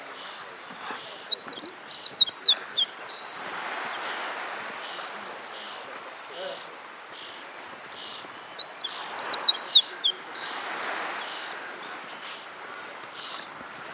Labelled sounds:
Eurasian Wren (Troglodytes troglodytes)
- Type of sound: song
- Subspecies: fridariensis
- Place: Fair Isle, Shetland Islands, Scotland, United Kingdom
- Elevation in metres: 0
- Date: 2022-05-31 11:00